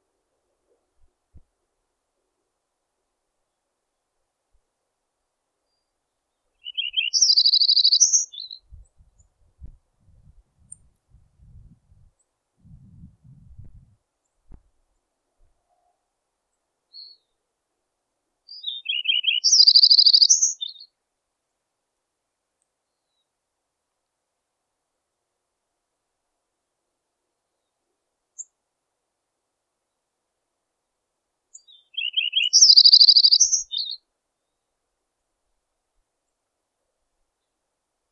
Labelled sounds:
Lincoln's Sparrow (Melospiza lincolnii)
- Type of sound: song